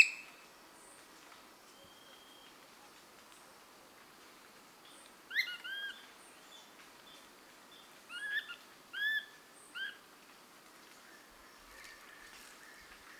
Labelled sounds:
Grey-hooded Attila (Attila rufus)